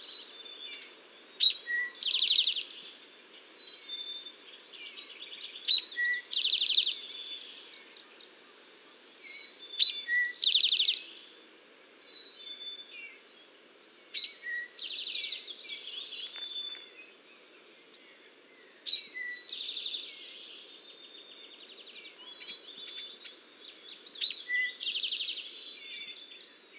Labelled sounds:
Eastern Towhee (Pipilo erythrophthalmus)
- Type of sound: song